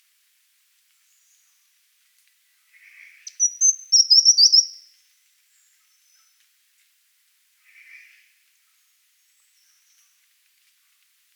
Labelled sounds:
Taiwan Cupwing (Pnoepyga formosana)
- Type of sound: song
- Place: Blue Gate Trail, Ren’ai Township, Nantou County, Taiwan Province, Taiwan
- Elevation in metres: 2200
- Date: 2017-03-11 14:00
- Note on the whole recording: Bird moving around understorey singing